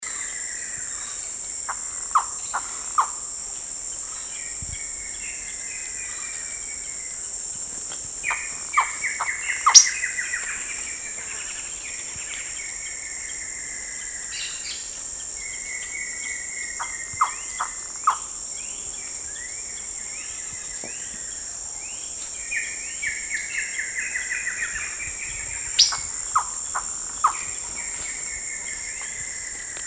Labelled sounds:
Manu Antbird (Cercomacra manu)
- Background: Silver-beaked Tanager (call)_White-lined Antbird (song)_Goeldis Antbird (song)
- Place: Manu Wildlife Centre, Madre de Dios, Peru
- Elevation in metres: 300
- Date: 2008-07-11 10:00